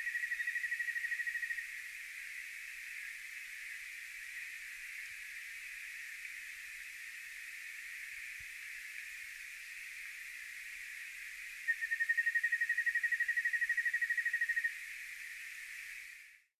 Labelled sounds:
Chestnut Antpitta (Grallaria blakei)
- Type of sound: song